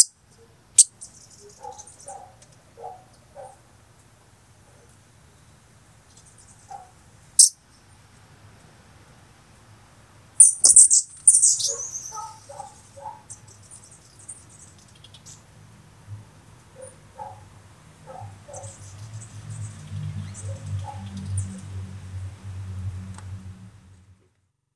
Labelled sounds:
Sparkling Violetear (Colibri coruscans)
- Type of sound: song